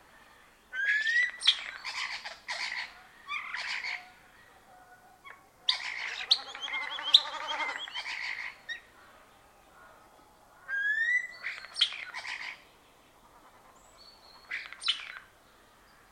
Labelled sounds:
Common Starling (Sturnus vulgaris)
- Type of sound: song